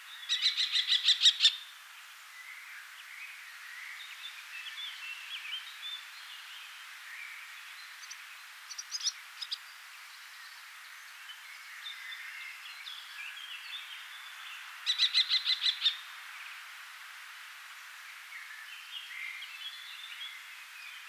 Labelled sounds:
Common Kestrel (Falco tinnunculus)